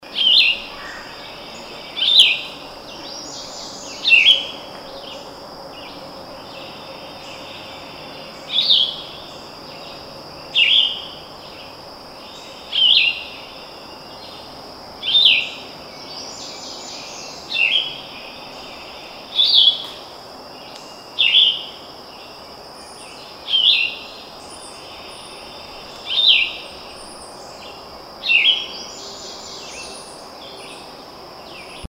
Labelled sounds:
Yellow-throated Vireo (Vireo flavifrons)
- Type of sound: song
- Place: Cove Lake State Park, Caryville, Tenessee, United States
- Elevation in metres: 400
- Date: 2012-05-20
- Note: singing from deciduous canopy